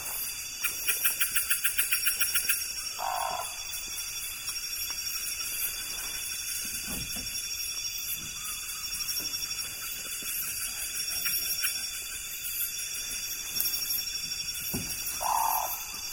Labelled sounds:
Moluccan Scops Owl (Otus magicus)
- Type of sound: call